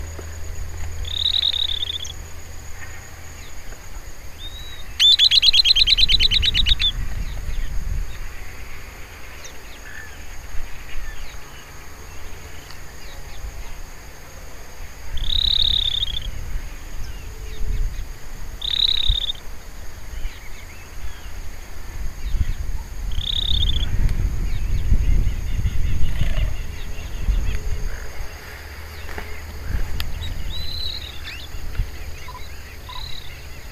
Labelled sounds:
Southern Beardless Tyrannulet (Camptostoma obsoletum)
- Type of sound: call
- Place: Juiz de Fora, Minas Gerais, Brazil
- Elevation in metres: 900
- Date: 2018-03-24 07:30